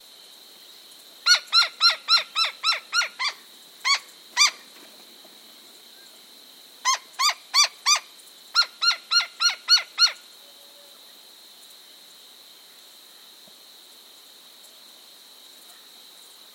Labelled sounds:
Gila Woodpecker (Melanerpes uropygialis)
- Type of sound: call
- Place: Date Creek Ranch (Private), Yavapai County, Arizona, United States
- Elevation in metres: 900
- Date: 2016-06-22 20:10
- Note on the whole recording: Pair close to nest hole in a saguaro. High pass filter ran and amplified